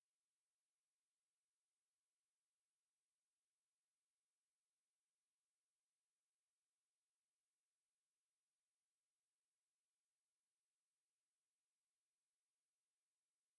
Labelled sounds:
Crested Drongo (Dicrurus forficatus)
- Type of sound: call